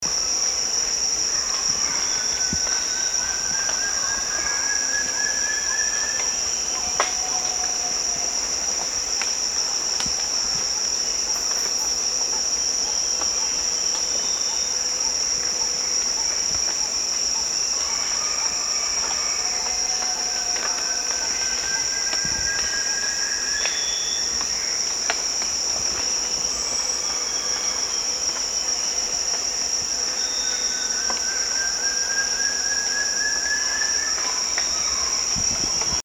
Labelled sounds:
Undulated Antshrike (Frederickena unduliger)
- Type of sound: song
- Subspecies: diversa
- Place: Rio Chandless - Parque Estadual Chandless, Manoel Urbano - Acre, Brazil
- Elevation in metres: 180
- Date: 2019-05-07 06:30